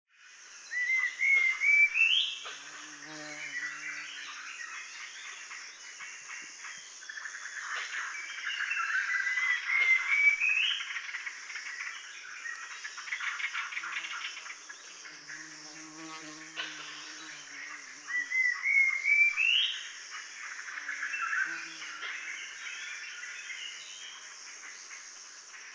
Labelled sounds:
Fraser's Rufous Thrush (Stizorhina fraseri)
- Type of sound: song
- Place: Nyachisala Forest, Kakoma, Mwinilunga, Northwestern Province, Zambia
- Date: 2019-09-18 18:00